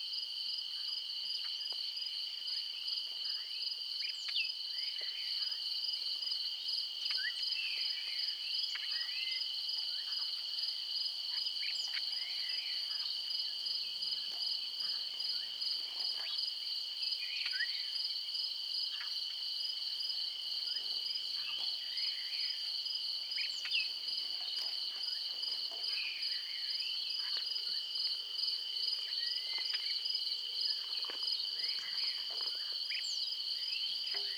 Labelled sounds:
Hooded Oriole (Icterus cucullatus)